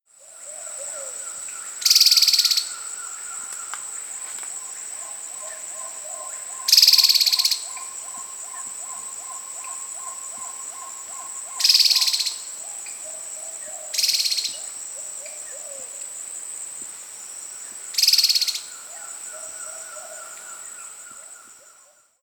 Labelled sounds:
Ferruginous-backed Antbird (Myrmoderus ferrugineus)
- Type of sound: alarm call
- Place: Route forestière du placer Tibourou, Roura, French Guiana
- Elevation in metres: 80
- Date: 2020-02-27 14:00